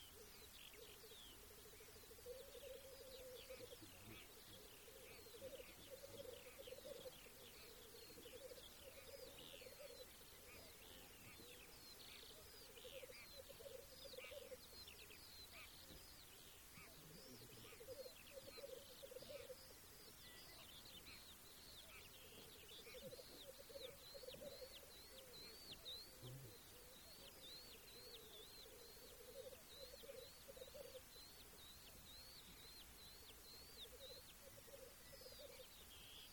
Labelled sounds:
Black Grouse (Lyrurus tetrix)
- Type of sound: song
- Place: Niedersachsen, Germany
- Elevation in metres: 90
- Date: 2021-05-29 06:40
- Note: Tascam DR-05X – recording not modified. Habitat: heath land